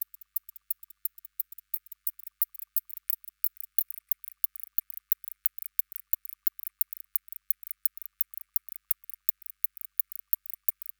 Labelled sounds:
Hvar Saw Bush-cricket (Barbitistes kaltenbachi)
- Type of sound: calling song